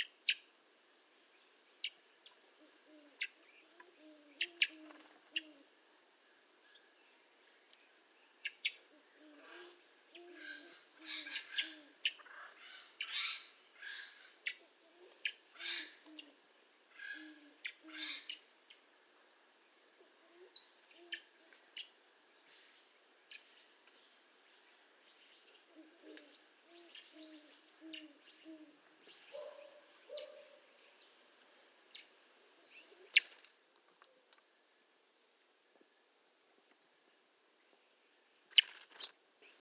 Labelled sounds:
Hermit Thrush (Catharus guttatus)
- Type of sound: call